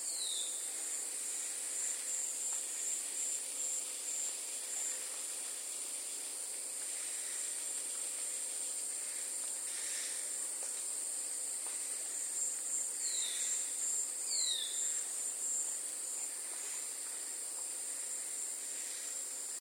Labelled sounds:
Wire-tailed Manakin (Pipra filicauda)
- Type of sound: call